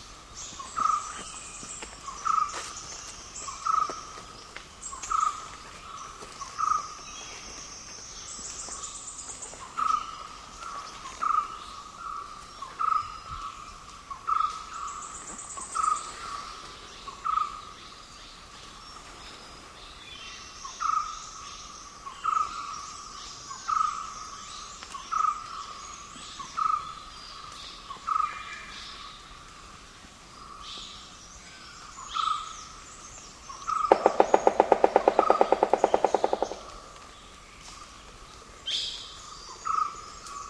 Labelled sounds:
White-bellied Woodpecker (Dryocopus javensis)
- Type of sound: drumming